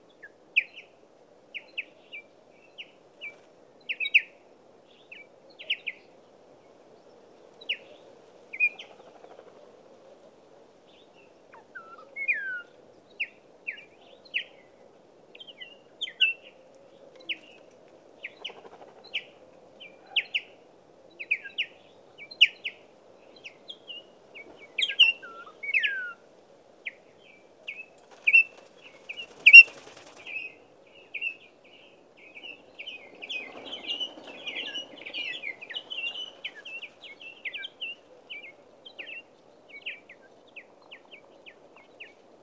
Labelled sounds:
Red-winged Starling (Onychognathus morio)
- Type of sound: call